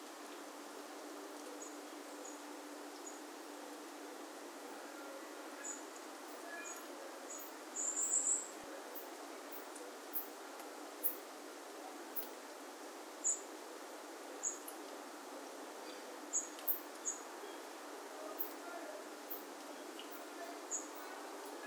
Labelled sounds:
Common Firecrest (Regulus ignicapilla)
- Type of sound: call
- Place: tuin Guus, Laplacestraat Amsterdam, Netherlands
- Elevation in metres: -5
- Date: 2021-09-07 00:27
- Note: Most probably a migrating bird that descended into my garden. I didn't hear a firecrest in the three hours prior to this recording. Recorded with two Primo 172 mics in an urban garden in Amsterdam-Watergraafsmeer (east part of the city), surrounded by houses of 10 meters high. The garden itself is at 5 meter below sea level